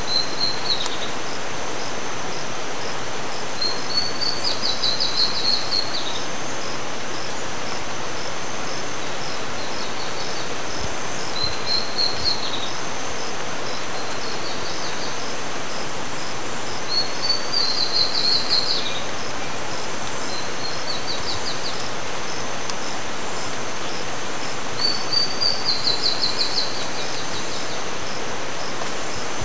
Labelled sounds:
Dull-mantled Antbird (Sipia laemosticta)